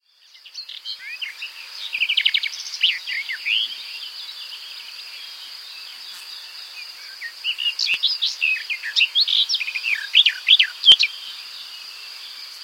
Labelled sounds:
Garden Warbler (Sylvia borin)
- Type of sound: song
- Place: Les Sagnes, France
- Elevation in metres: 1000
- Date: 2010-06-08 07:00